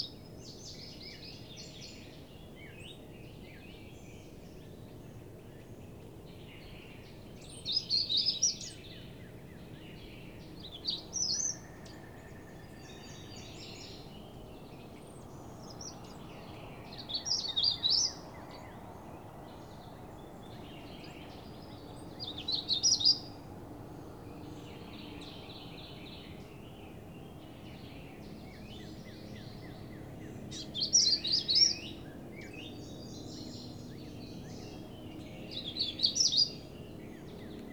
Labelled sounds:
Magnolia Warbler (Setophaga magnolia)